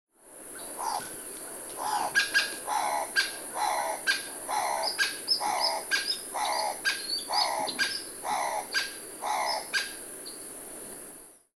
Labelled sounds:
Hartlaub's Turaco (Tauraco hartlaubi)
- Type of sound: song
- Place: Arusha National Park, Arusha, Tanzania
- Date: 2019-11-08 17:00